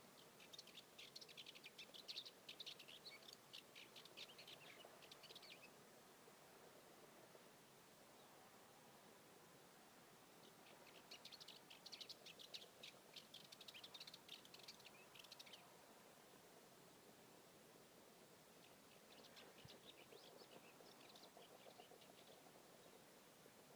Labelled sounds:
Cyprus Warbler (Curruca melanothorax)
- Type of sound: song
- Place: Cape Greco, Famagusta, Cyprus
- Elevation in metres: 30
- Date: 2016-09-09 07:30
- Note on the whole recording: Male. Recorded on iPhone